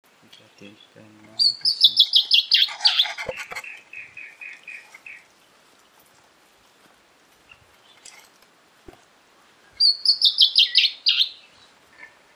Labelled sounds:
Bertoni's Antbird (Drymophila rubricollis)
- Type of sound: song
- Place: PE Intervales, Ribeirao Grande, São Paulo, Brazil
- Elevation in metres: 950
- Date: 2018-09-12 9:06